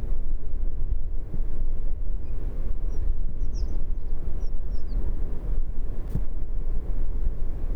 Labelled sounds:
Horned Lark (Eremophila alpestris)
- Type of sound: call
- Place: Oostvoorne, Voorne aan Zee, Zuid-Holland, Netherlands
- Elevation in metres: 10
- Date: 2024-01-13 09:30